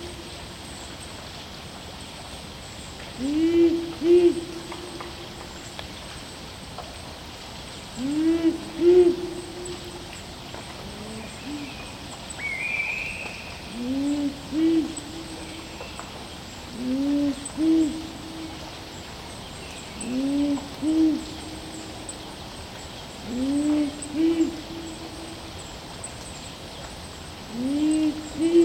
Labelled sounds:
Powerful Owl (Ninox strenua)